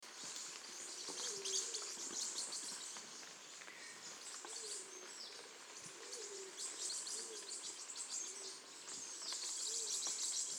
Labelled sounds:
Papuan Lorikeet (Charmosyna papou)
- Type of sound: call
- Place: Arfak Mountains, Vogelkop, Papua, Indonesia
- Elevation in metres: 1400
- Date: 2014-12-24 16:03